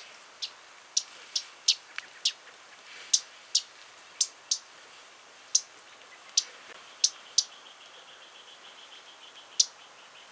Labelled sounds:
Common Yellowthroat (Geothlypis trichas)
- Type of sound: call